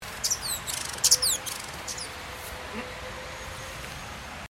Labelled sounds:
Red-tailed Comet (Sappho sparganurus)
- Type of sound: song
- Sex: male
- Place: Parque General San Martin, Mendoza, Capital, Mendoza, Argentina
- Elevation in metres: 800
- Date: 2019-03-18 11:00
- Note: Flying past about 10ft away in open city park with scattered trees